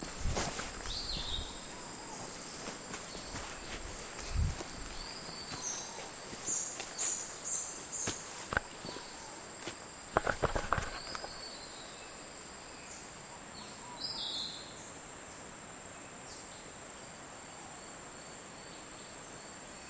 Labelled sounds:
Ruddy Pigeon (Patagioenas subvinacea)
- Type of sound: song
- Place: La Chocoana, Guachalito, Nuquí, Chocó, Colombia
- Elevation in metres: 30
- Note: In forest. Interesting new record for lowland Choco